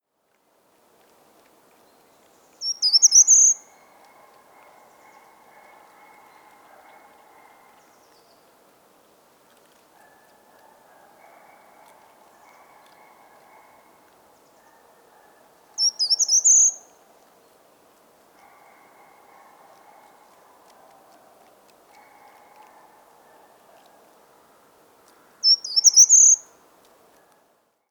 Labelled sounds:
Short-toed Treecreeper (Certhia brachydactyla)
- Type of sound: song
- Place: ROD Browarnik (near Tychy), Tychy, śląskie, Poland
- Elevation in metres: 260
- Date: 2021-01-31 12:30